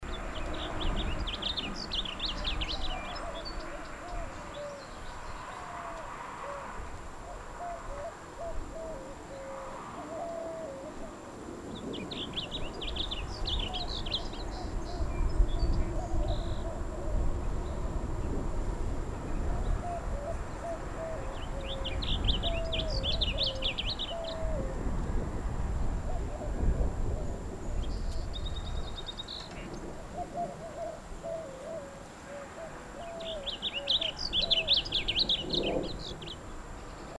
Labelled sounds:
Blue Grosbeak (Passerina caerulea)
- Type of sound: song
- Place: Salt River - Base and Meridian Wildlife Area, Maricopa County, Arizona, United States
- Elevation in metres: 280
- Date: 2014-07-17 06:23